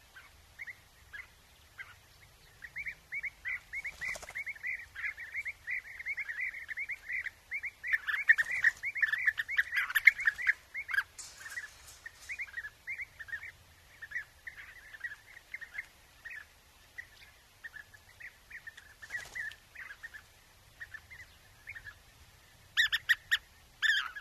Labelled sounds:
European Bee-eater (Merops apiaster)